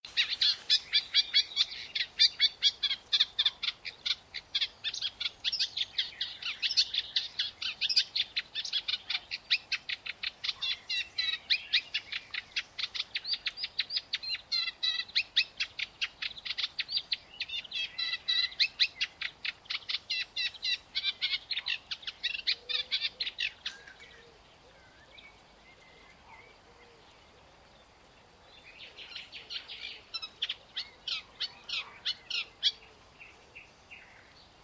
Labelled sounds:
Eurasian Reed Warbler (Acrocephalus scirpaceus)
- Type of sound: song
- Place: Saulgé, Vienne, Aquitaine-Limousin-Poitou-Charentes, France
- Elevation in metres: 120
- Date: 2018-05-08 09:00
- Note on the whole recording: Bank of a pond, reed bed. First part of a 36 minutes-long recording